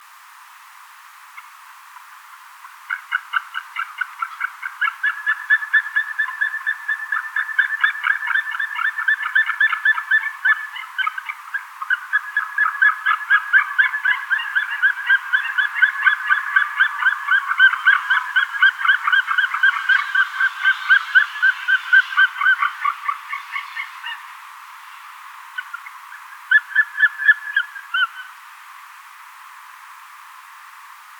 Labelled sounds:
White-tailed Eagle (Haliaeetus albicilla)
- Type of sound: alarm call, call
- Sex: female, male
- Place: Kvaløya, Tromsø, Troms, Norway
- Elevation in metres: 440
- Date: 2017-03-24 12:00
- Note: Sennheiser ME-62 in Telinga parabola on tripod, windy conditions. Zoom H6. Wrong ID so changed to White-tailed Eagle